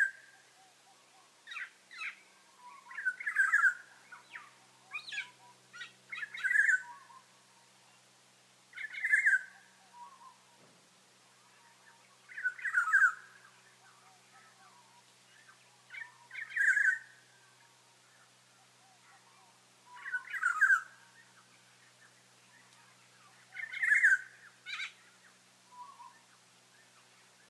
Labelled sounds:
Olive-backed Oriole (Oriolus sagittatus)